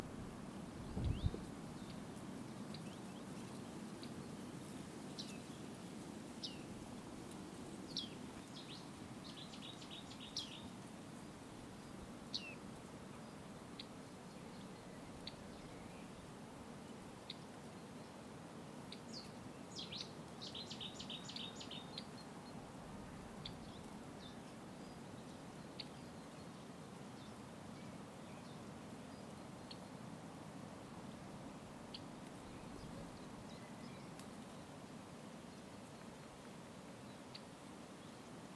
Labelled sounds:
Bearded Reedling (Panurus biarmicus)
- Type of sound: call
- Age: adult
- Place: Arrondissement de Quimper (near Tréogat), Finistère, Bretagne, France
- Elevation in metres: 0
- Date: 2023-04-02 18:47